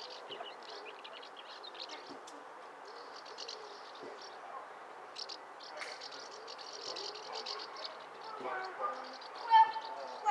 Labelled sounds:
Common House Martin (Delichon urbicum)
- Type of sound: flight call